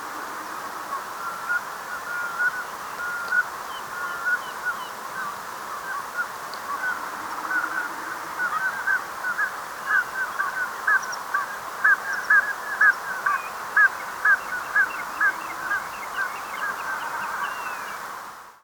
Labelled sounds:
Common Scoter (Melanitta nigra)
- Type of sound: song